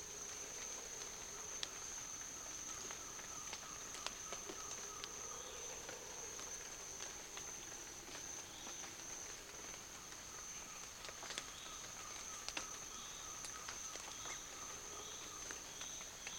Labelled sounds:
Salvin's Curassow (Mitu salvini)
- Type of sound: call